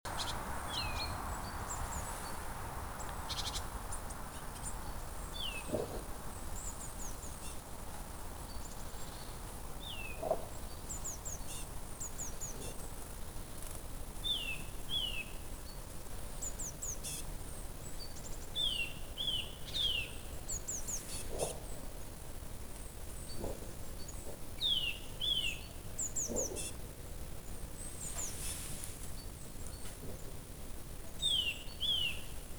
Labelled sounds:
Eurasian Nuthatch (Sitta europaea)
- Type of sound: call
- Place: Pod Dev. Kobylou (near Bratislava), Bratislava IV, Bratislavský kraj, Slovakia
- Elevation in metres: 140
- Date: 2022-01-16 09:30
- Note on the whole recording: Alluvial Salix-Populus forest, calling near the road, cold weather